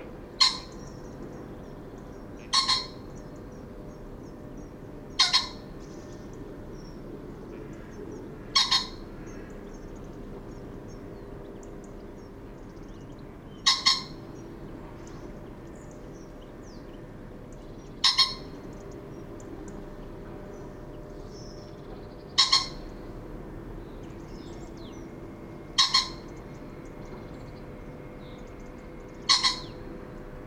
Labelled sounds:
Common Pheasant (Phasianus colchicus)
- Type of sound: call